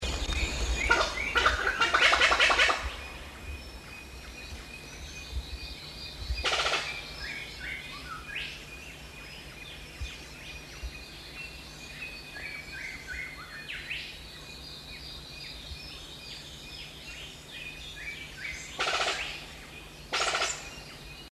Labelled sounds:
Brown Sicklebill (Epimachus meyeri)
- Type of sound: call
- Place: Lake Habbema trek, Snow Mountains, Papua, Indonesia
- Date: 2002-06-15 09:00